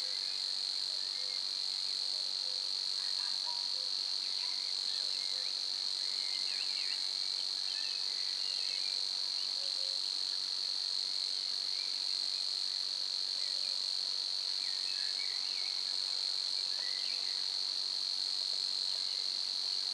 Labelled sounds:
Savi's Warbler (Locustella luscinioides)